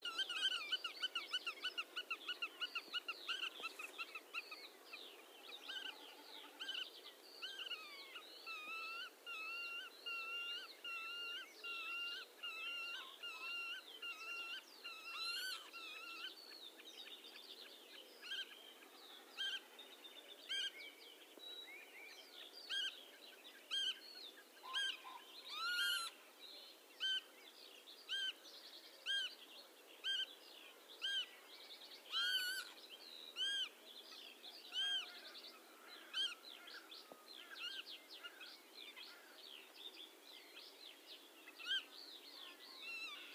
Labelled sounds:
Black-tailed Godwit (Limosa limosa)
- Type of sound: call, song, subsong
- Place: Gmina Żytno (near Pukarzów), Radomsko County, Łódź Voivodeship, Poland
- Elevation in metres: 220
- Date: 2024-04-14 06:30